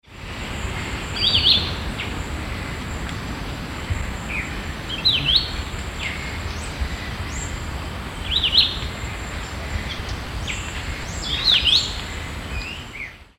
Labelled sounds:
Dusky-capped Greenlet (Pachysylvia hypoxantha)
- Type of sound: call
- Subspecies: fuscicapillus
- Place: Orellana: 'Maxus' road km 37 (27 km SSE Pompeya), Ecuador
- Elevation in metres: 250
- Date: 1994-07-14